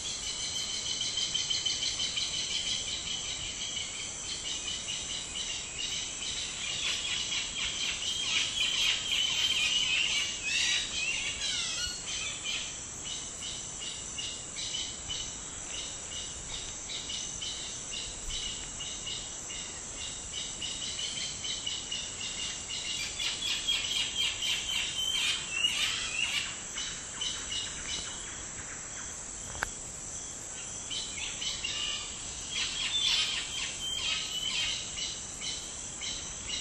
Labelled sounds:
Red-fan Parrot (Deroptyus accipitrinus)